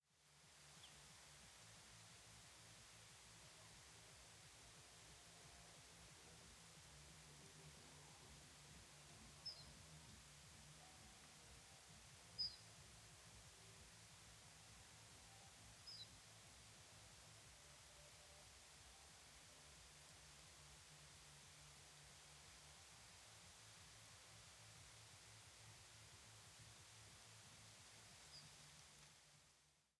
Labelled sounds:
Ortolan Bunting (Emberiza hortulana)
- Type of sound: flight call
- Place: Cordes-sur-Ciel, Tarn, Occitanie, France
- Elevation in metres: 300
- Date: 2017-08-25 04:30